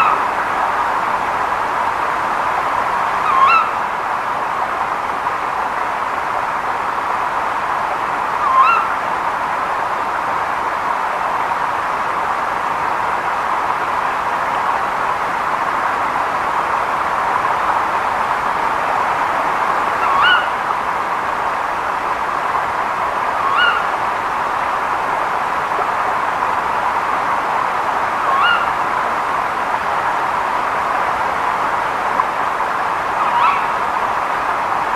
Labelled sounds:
Tawny Owl (Strix aluco)